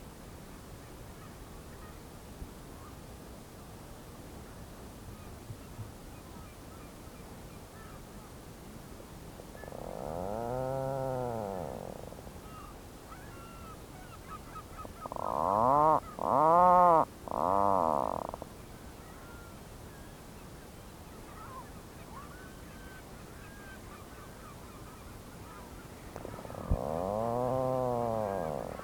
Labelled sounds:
Atlantic Puffin (Fratercula arctica)
- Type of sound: call